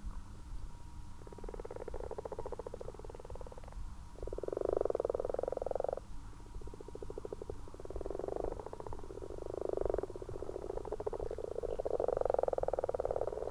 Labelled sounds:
Common Frog (Rana temporaria)
- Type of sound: advertisement call